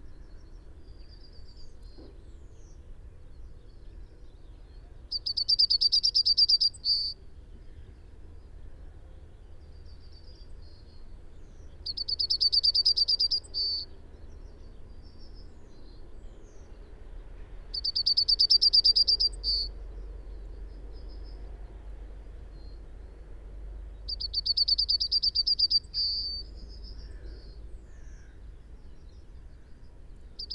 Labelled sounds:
Yellowhammer (Emberiza citrinella)
- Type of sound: song